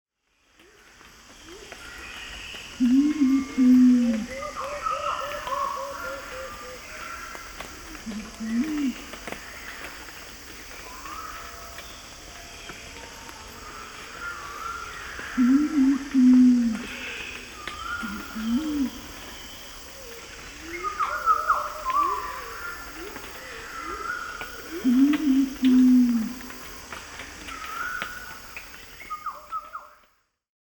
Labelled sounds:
Pinon's Imperial Pigeon (Ducula pinon)
- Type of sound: song
- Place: near Malagufuk, Klasow Valley, Sorong, Papua Barat, Indonesia
- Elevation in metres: 100
- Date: 2019-08-18 07:30
- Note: Two song types in this cut